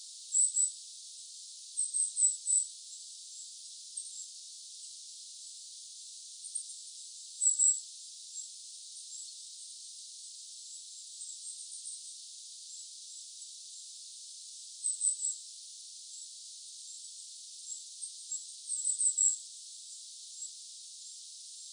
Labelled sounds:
Goldcrest (Regulus regulus)
- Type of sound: call